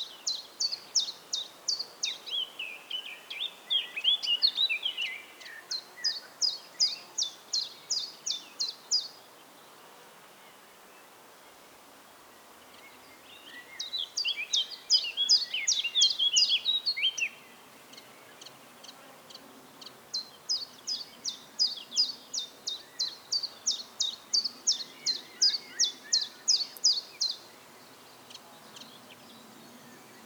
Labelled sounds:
Common Chiffchaff (Phylloscopus collybita)
- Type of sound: song